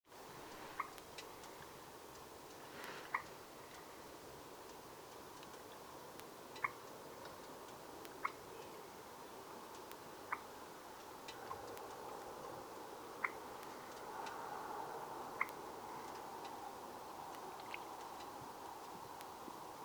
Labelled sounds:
Common Moorhen (Gallinula chloropus)
- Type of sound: call
- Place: Skrinhultasjön, Södra Fågelås, Hjo Västergötland, Sweden
- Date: 2010-06-06 00:31